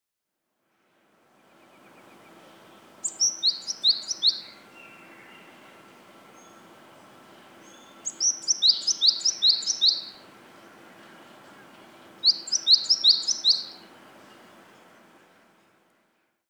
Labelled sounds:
Japanese Tit (Parus minor)
- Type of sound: call, song
- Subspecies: minor
- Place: Tianlin Community, Shanghai, China
- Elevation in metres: 10
- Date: 2023-03-09 17:37